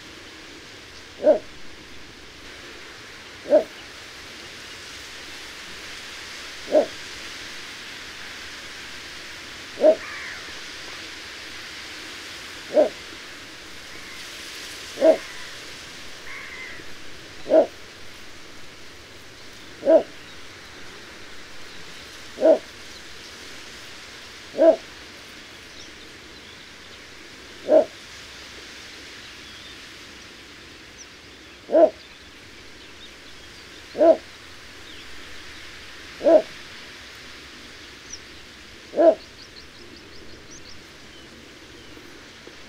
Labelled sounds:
Little Bittern (Ixobrychus minutus)
- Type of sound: song